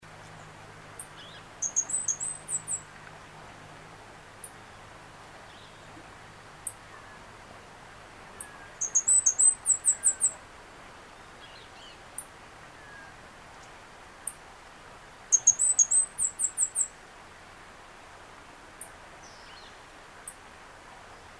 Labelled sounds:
Sao Francisco Sparrow (Arremon franciscanus)
- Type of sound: song
- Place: Palmeiras, Chapada Diamantina, Bahia., Brazil
- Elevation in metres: 740
- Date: 2009-07-27 08:00